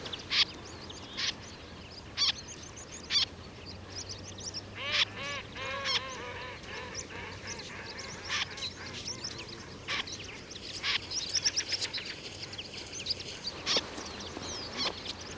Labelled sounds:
Common Snipe (Gallinago gallinago)
- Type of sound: flight call, squeaky call
- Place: Saint-Quentin-en-Tourmont, Somme, Hauts-de-France, France
- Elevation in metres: 10
- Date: 2020-10-17 07:30